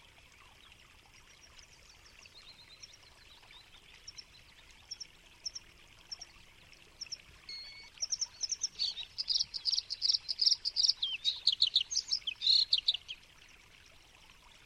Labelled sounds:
Bluethroat (Luscinia svecica)
- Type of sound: song